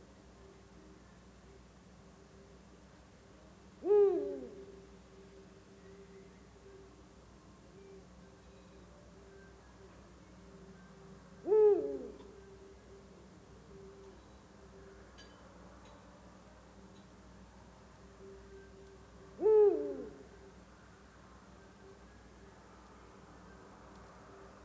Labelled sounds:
Eurasian Eagle-Owl (Bubo bubo)
- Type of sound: song